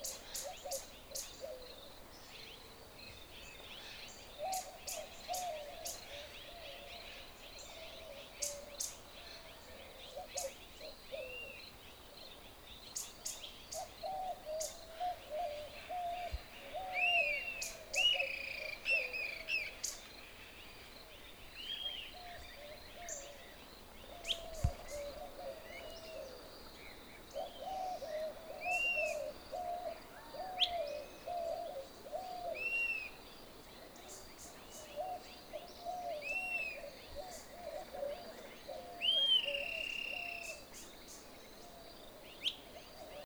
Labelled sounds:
Dusky-capped Flycatcher (Myiarchus tuberculifer)